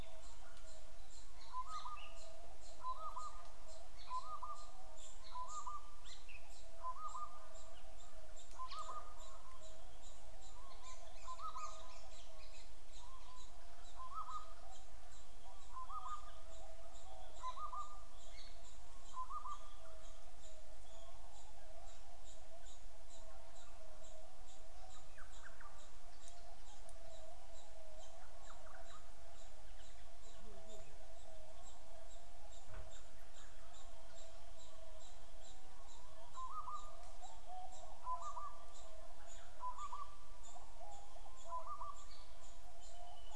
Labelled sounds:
Peaceful Dove (Geopelia placida)
- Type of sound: call
- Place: Mardugal, Kakadu, West Arnhem Shire, Northern Territory, Australia
- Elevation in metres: 20
- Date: 2018-05-13 6:50